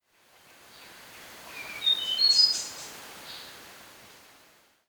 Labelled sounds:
Yellow-bellied Warbler (Abroscopus superciliaris)
- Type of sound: call, song
- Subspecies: sakaiorum
- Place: Khlong Suan, Khlong Saeng Wildlife Sanctuary, Suratthani Province, Thailand
- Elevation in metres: 110
- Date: 2016-02-29 06:50